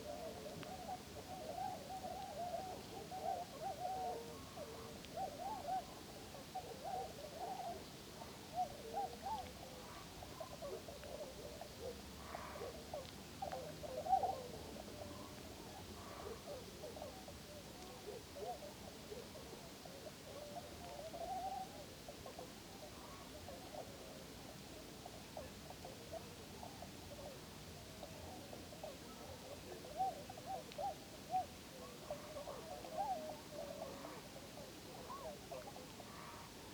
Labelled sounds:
Tundra Swan (Cygnus columbianus)
- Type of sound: song